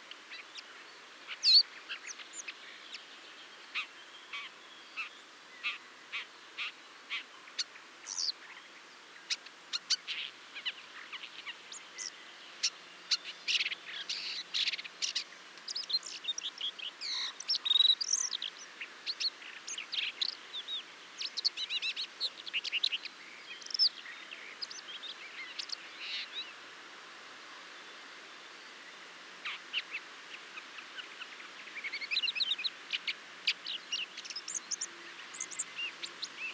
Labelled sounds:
Red-backed Shrike (Lanius collurio)
- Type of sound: song